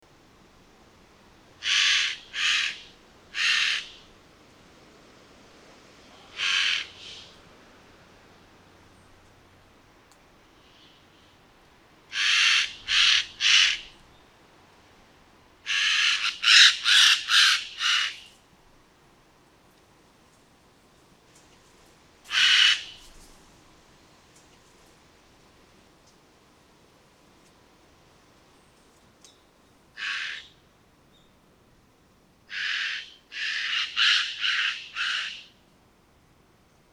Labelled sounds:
Lidth's Jay (Garrulus lidthi)
- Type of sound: call
- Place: Amami Nature Forest, Amami-Oshima, Kagoshima Prefecture, Japan
- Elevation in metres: 220
- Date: 2013-12-11 16:00
- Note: natural vocalization; calls from one of a small group of birds moving at mid-height through dense and old pine-oak forest on a steep slope